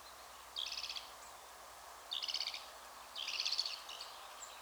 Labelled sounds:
Eurasian Skylark (Alauda arvensis)
- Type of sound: call, flight call
- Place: Hov, Uppsala, Uppsala län, Sweden
- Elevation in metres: 30
- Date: 2024-03-03 10:20